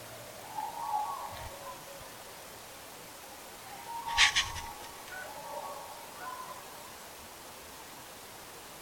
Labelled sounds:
Common Crane (Grus grus)
- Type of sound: call, song
- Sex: female, male
- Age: adult
- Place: Gmina Leoncin (near Stara Dąbrowa), Powiat nowodworski, Mazowieckie, Poland
- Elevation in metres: 70
- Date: 2023-12-31 13:30
- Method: in the hand
- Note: 2 birds, on the meadows - wintering. Other cranes in the area too. Two recordings from the same place but different birds (look: XC858455)